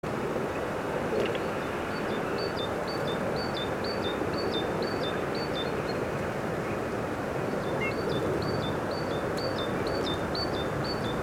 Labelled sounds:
Great Tit (Parus major)
- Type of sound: song
- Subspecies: major
- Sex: male
- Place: Cheboksary, gorod Cheboksary, Республика Чувашская - Чувашия, Russian Federation
- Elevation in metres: 190
- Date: 2015-02-22 10:30